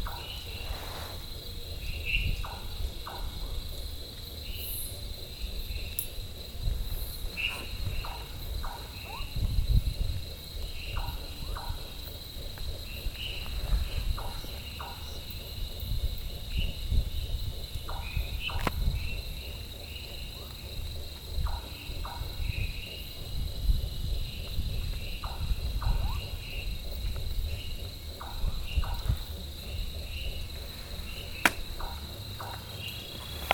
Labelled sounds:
Large-tailed Nightjar (Caprimulgus macrurus)
- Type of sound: call